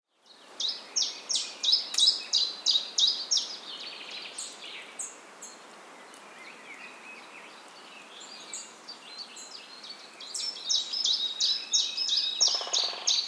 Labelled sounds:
Common Chiffchaff (Phylloscopus collybita)
- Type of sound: song
- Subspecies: menzbieri
- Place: Darkesh, Maneh Va Samalqan, North Khorasan Province, Iran
- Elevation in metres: 1600
- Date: 2022-04-30 07:40